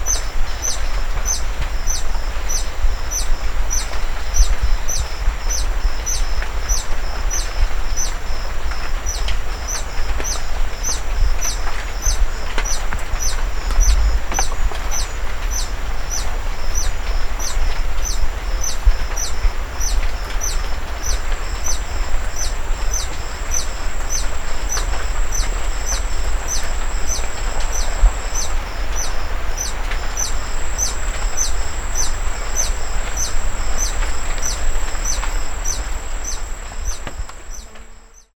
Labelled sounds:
White-bearded Hermit (Phaethornis hispidus)
- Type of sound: song